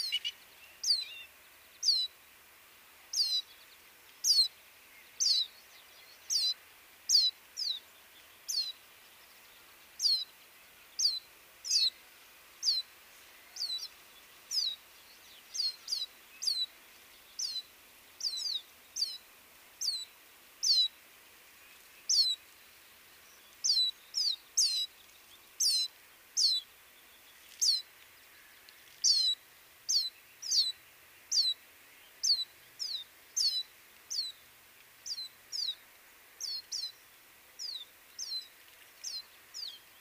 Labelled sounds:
Lesser Goldfinch (Spinus psaltria)
- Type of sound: call